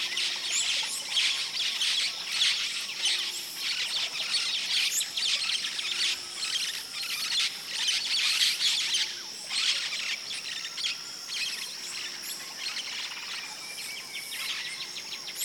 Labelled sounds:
Blue-headed Parrot (Pionus menstruus)
- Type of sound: song